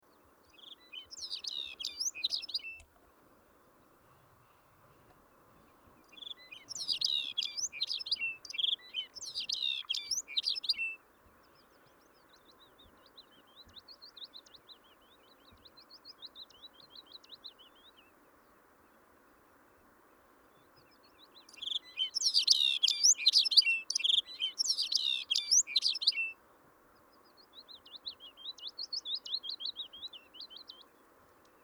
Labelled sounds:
Lapland Longspur (Calcarius lapponicus)
- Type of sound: song
- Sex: male
- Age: adult
- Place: Folldal kommune, Innlandet, Norway
- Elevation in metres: 1000
- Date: 2020-06-12 07:28